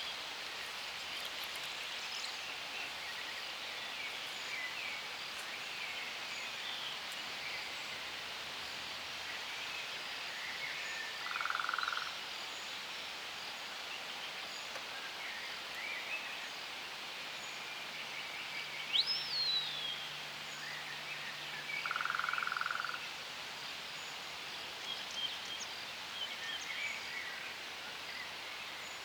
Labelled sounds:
Lesser Spotted Woodpecker (Dryobates minor)
- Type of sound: drumming